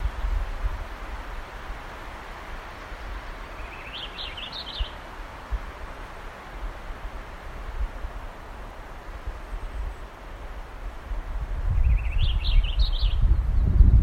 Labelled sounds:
Cassin's Finch (Haemorhous cassinii)
- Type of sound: song
- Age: adult
- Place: Cle Elum, Kittitas County, Washington, United States
- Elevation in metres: 750
- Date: 2019-04-20 11:30
- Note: Recorded with Voice Memos on iPhone7, normalized to -3dB and converted to mp3. Beginning and end trimmed to remove noises by the recordist but otherwise no modifications. Bird was singing from near the top of a stand of long-needled ponderosa pines